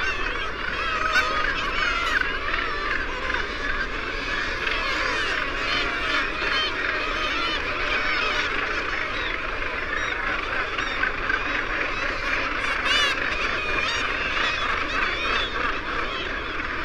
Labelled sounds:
Black-legged Kittiwake (Rissa tridactyla)